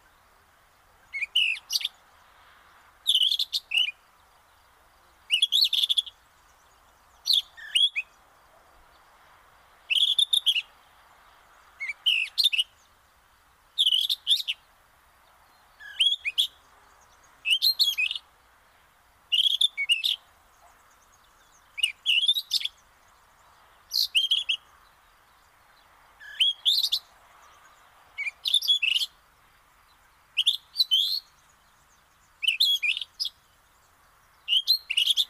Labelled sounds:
Rufous-tailed Scrub Robin (Cercotrichas galactotes)
- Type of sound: song